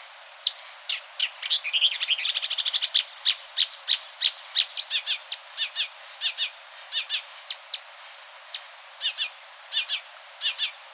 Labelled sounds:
Marsh Warbler (Acrocephalus palustris)